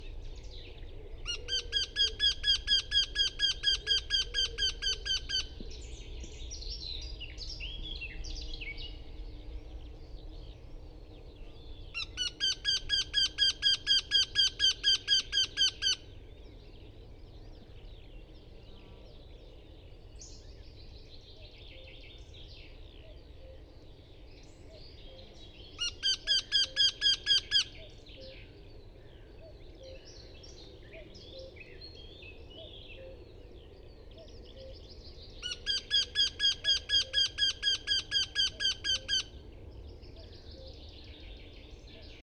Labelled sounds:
Eurasian Wryneck (Jynx torquilla)
- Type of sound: song
- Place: Häcklebergsviken, Trögden, Uppsala län, Sweden
- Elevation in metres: 0
- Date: 2023-05-13 07:37
- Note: SNR 48dB(ISO/ITU)